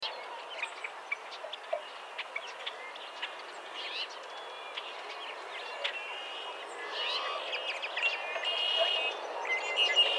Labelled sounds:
Red-winged Blackbird (Agelaius phoeniceus)
- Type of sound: song
- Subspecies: gubernator
- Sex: male
- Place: Laguna Chiconahuapan, Mexico
- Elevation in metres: 2600
- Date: 2015-03-15 06:55